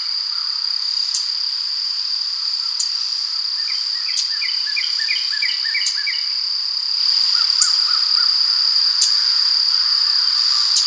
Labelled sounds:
Northern Cardinal (Cardinalis cardinalis)
- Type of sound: song